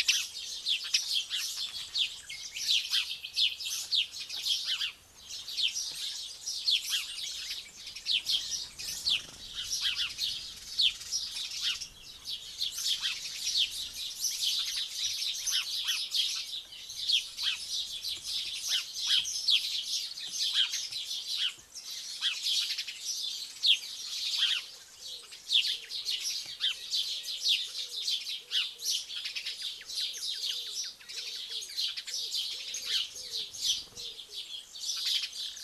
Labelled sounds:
House Sparrow (Passer domesticus)